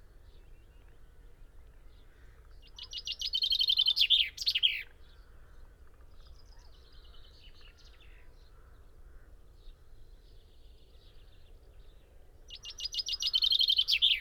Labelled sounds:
Common Chaffinch (Fringilla coelebs)
- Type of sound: song